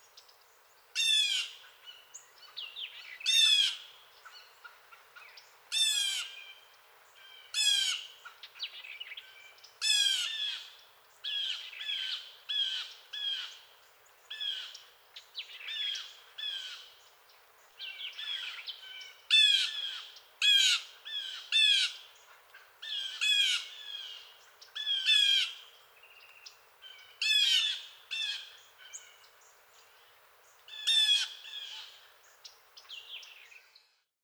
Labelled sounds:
Blue Jay (Cyanocitta cristata)
- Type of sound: call